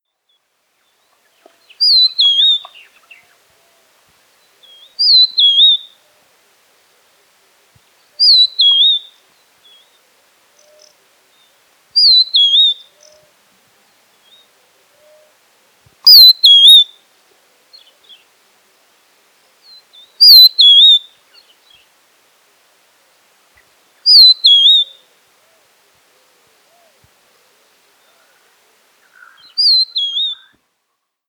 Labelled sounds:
Rufous-naped Lark (Mirafra africana)
- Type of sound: call
- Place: Delareyville, Ngaka Modiri Molema, North West, South Africa
- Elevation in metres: 1600
- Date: 2019-05-28 07:00